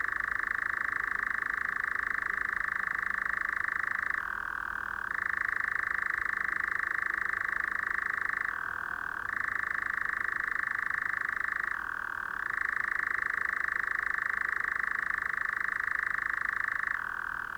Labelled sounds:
European Nightjar (Caprimulgus europaeus)